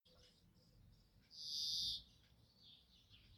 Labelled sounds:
European Greenfinch (Chloris chloris)
- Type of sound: call
- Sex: male
- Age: adult
- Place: Coudray, Mayenne, Pays de la Loire, France
- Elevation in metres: 70
- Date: 2020-04-18 16:00